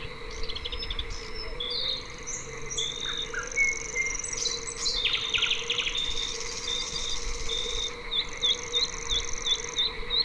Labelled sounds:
Bluethroat (Luscinia svecica)
- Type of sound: song